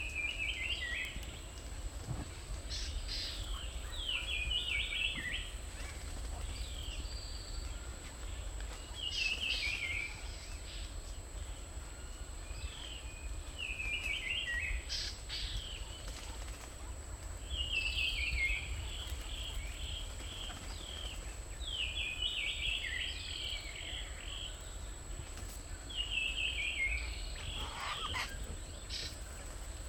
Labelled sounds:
Brown-cheeked Fulvetta (Alcippe poioicephala)
- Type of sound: song
- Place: Huai Mae Phriang (near Huai Mae Priang), Kaeng Krachan District, Phetchaburi, Thailand
- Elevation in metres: 220
- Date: 2023-06-30 09:50